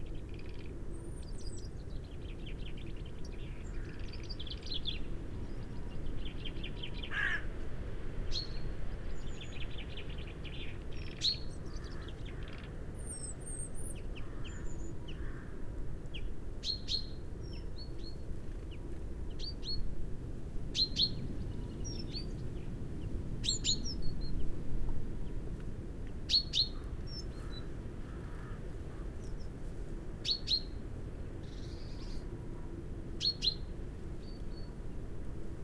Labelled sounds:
Common Chaffinch (Fringilla coelebs)